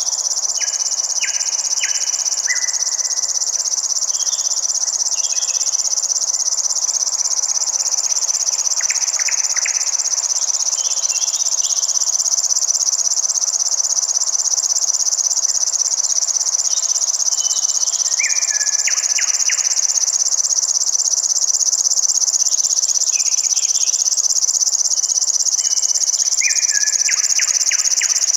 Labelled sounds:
River Warbler (Locustella fluviatilis)
- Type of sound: song